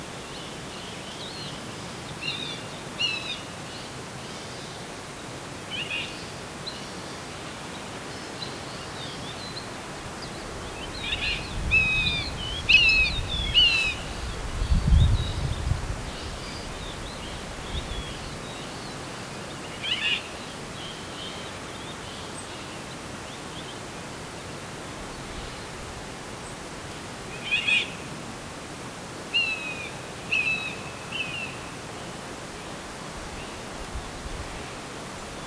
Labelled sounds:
Common Buzzard (Buteo buteo)
- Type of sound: call, flight call
- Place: Conceição de Tavira, Tavira, Faro, Portugal
- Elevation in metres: 40
- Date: 2019-07-04 10:02